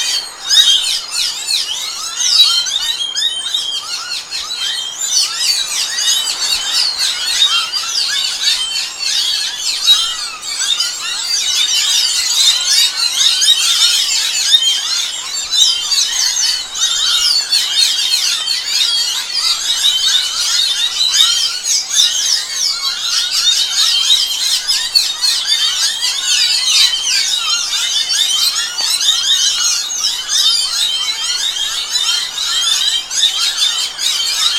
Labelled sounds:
Carib Grackle (Quiscalus lugubris)
- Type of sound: call